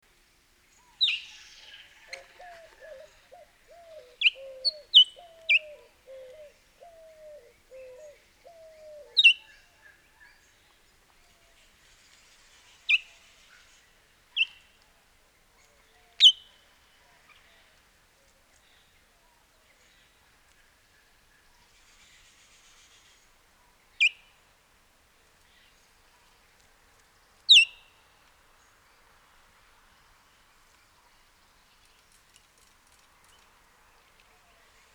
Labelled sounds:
Streak-backed Oriole (Icterus pustulatus)
- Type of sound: call
- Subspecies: pustulatus
- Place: KM 70 on highway SE of Oaxaca, Oaxaca, Mexico
- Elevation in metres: 1400
- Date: 2013-04-04 07:50
- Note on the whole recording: natural vocalization; calls (and song?) from a male bird in fairly open thornscrub in a sandy draw surrounded by barren rocky terrain